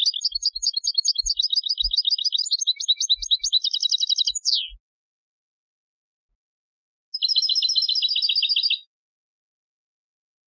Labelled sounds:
European Goldfinch (Carduelis carduelis)
- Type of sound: song